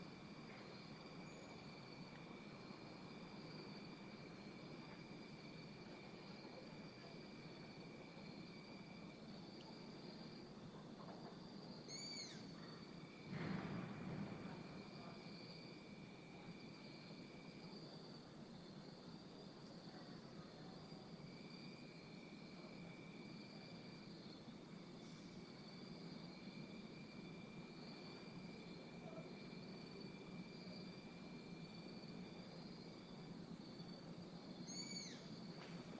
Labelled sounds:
Striped Owl (Asio clamator)
- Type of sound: desconocido
- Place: Bello, Bello, Antioquia, Colombia
- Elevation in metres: 1600
- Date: 2017-06-28 22:30